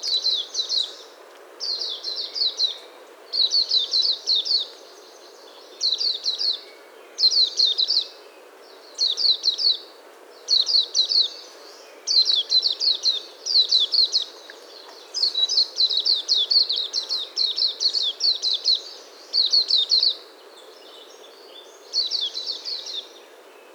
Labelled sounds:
Chestnut-flanked White-eye (Zosterops erythropleurus)
- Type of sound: song